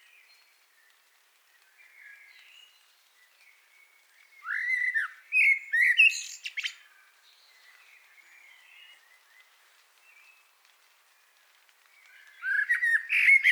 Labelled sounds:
Common Blackbird (Turdus merula)
- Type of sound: dawn song